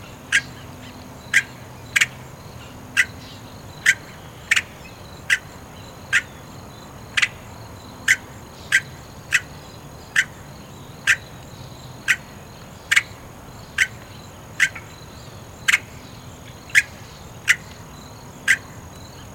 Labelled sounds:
Yellow-headed Blackbird (Xanthocephalus xanthocephalus)
- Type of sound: call